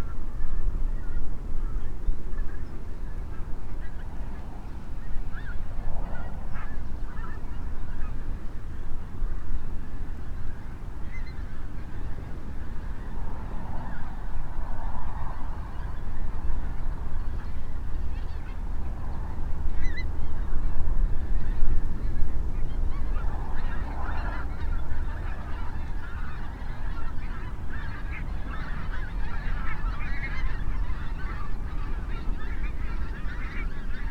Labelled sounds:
Pink-footed Goose (Anser brachyrhynchus)